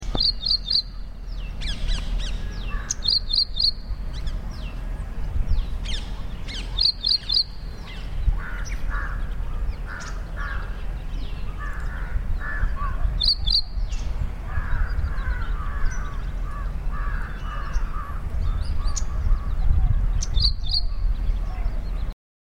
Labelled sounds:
Ashy Prinia (Prinia socialis)
- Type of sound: call
- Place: Dehradun, Dehradun, Uttarakhand, India
- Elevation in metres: 600
- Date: 2013-03-05 07:30